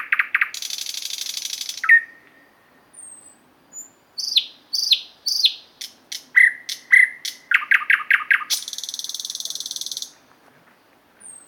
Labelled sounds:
Thrush Nightingale (Luscinia luscinia)
- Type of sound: song